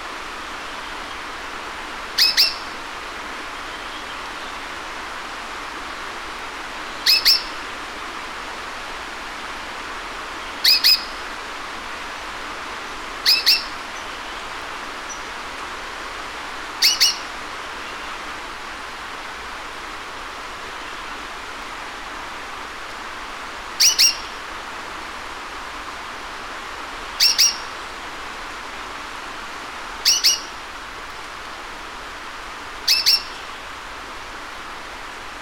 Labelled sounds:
Merida Tapaculo (Scytalopus meridanus)
- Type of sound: song